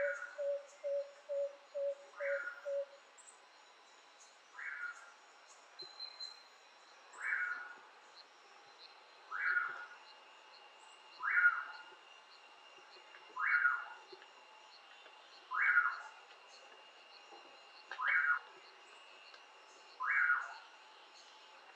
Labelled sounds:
Tawny-bellied Screech Owl (Megascops watsonii)
- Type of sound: song